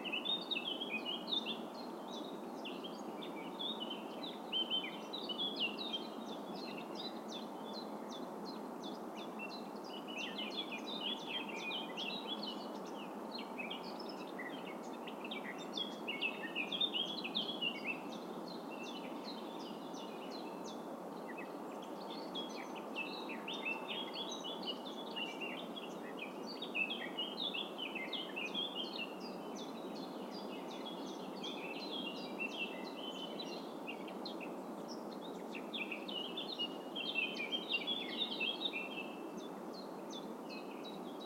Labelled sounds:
Eurasian Blackcap (Sylvia atricapilla)
- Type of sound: song